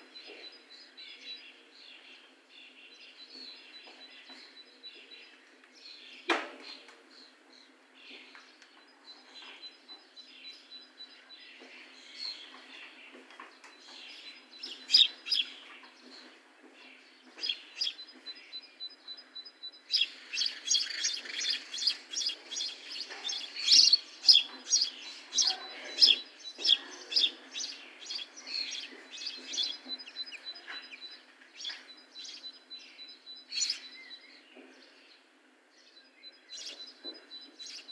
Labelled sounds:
Great Tit (Parus major)
- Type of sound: song